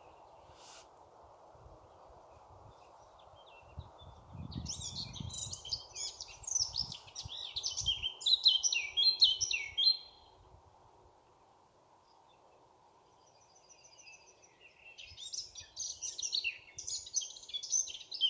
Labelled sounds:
Eurasian Blackcap (Sylvia atricapilla)
- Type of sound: song